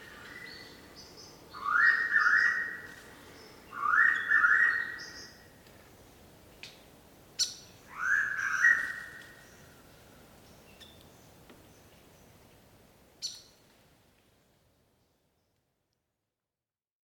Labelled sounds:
Noisy Pitta (Pitta versicolor)